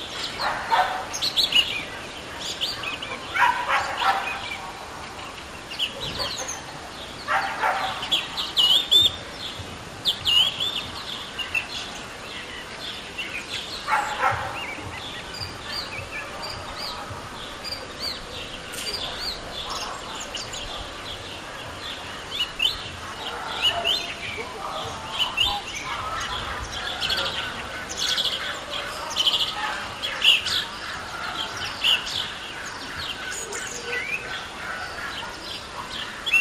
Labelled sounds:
Song Thrush (Turdus philomelos)
- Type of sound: song